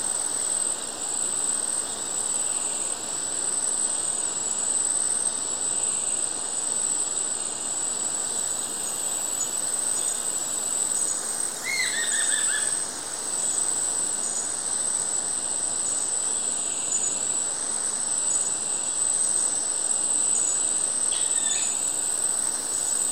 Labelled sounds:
Black-striped Woodcreeper (Xiphorhynchus lachrymosus)
- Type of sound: call